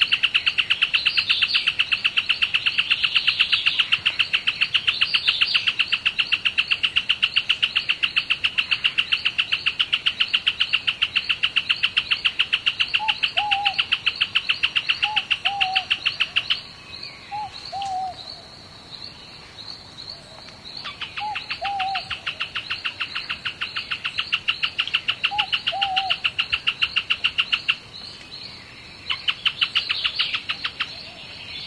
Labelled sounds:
Bolivian Tapaculo (Scytalopus bolivianus)
- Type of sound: Song